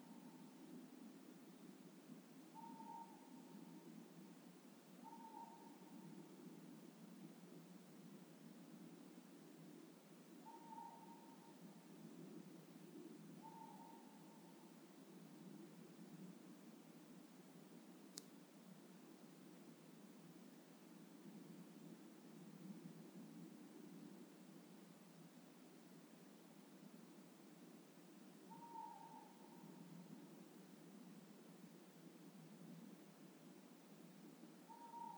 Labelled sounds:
Tawny Owl (Strix aluco)
- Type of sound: song